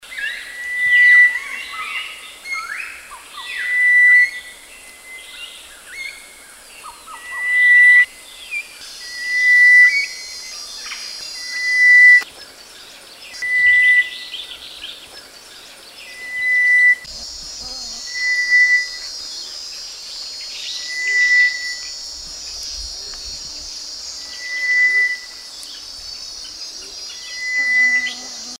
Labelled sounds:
Hook-billed Vanga (Vanga curvirostris)
- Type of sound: call
- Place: Ankarafantsika National Park, Mahajanga Province, Madagascar
- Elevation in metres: 180
- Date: 2013-12-04 10:30